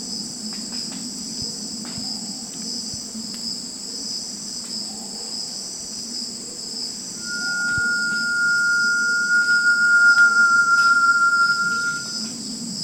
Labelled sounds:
Brazilian Tinamou (Crypturellus strigulosus)
- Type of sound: song